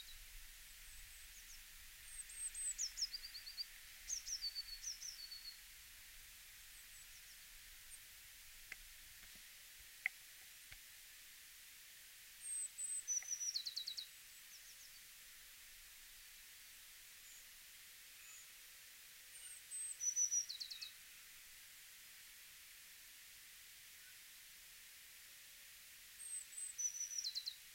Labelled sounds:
Eurasian Blue Tit (Cyanistes caeruleus)
- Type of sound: song